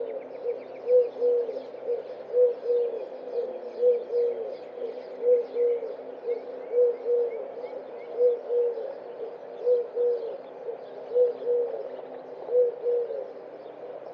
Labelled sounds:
Eurasian Collared Dove (Streptopelia decaocto)
- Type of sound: song
- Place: Privanzas Los Mochis Ahome, Sinaloa, Mexico
- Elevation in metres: 10
- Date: 2020-06-21 07:00